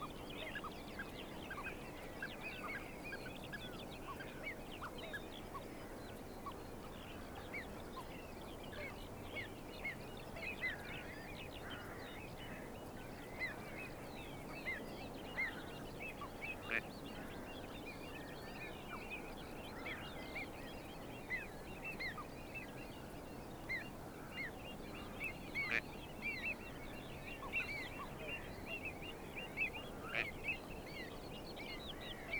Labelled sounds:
Gadwall (Mareca strepera)
- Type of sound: call